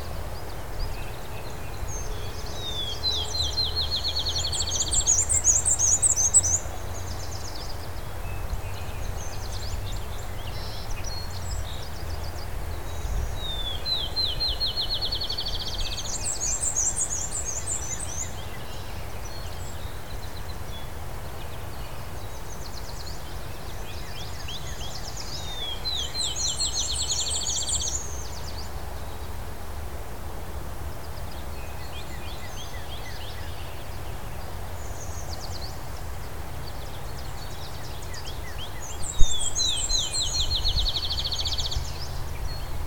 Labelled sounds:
Black-and-white Warbler (Mniotilta varia)
- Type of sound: song